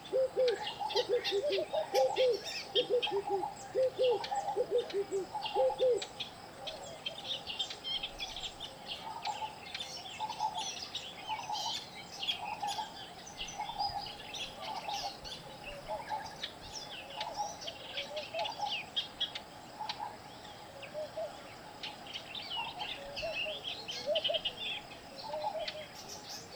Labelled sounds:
Red-eyed Dove (Streptopelia semitorquata)
- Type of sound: song